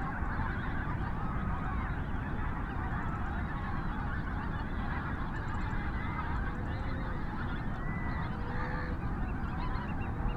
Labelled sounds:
Pink-footed Goose (Anser brachyrhynchus)